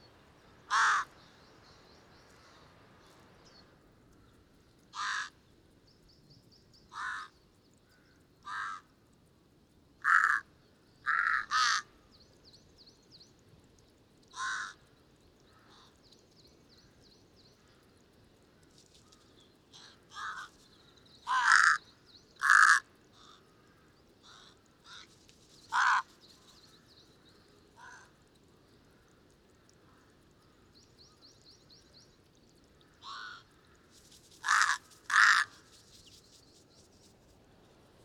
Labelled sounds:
Large-billed Crow (Corvus macrorhynchos)